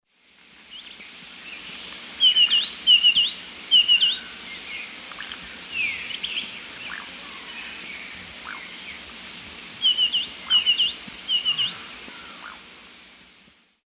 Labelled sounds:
Black-and-white Becard (Pachyramphus albogriseus)
- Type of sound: song
- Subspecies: salvini
- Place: Manabí: Río Ayampe, Ecuador
- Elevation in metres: 100